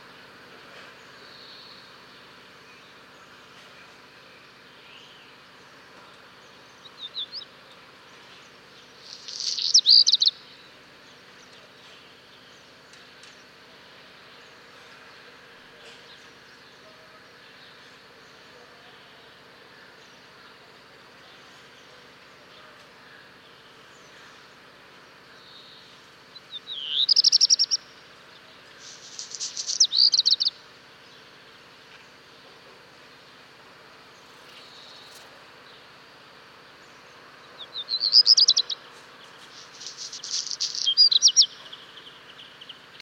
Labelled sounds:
Black Redstart (Phoenicurus ochruros)
- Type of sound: song